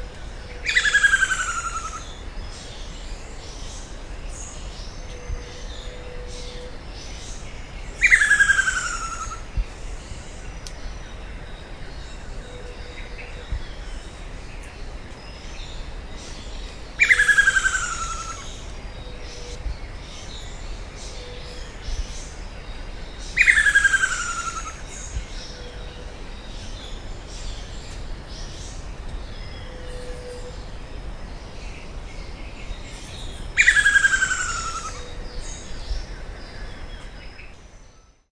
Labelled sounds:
Amazonian Barred Woodcreeper (Dendrocolaptes certhia)
- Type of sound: song